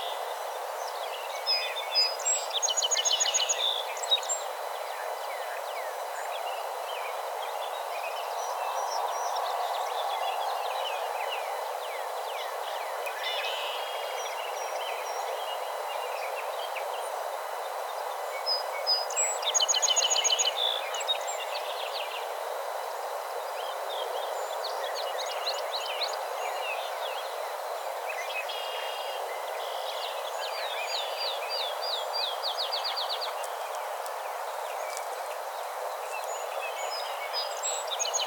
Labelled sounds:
Field Sparrow (Spizella pusilla)
- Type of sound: song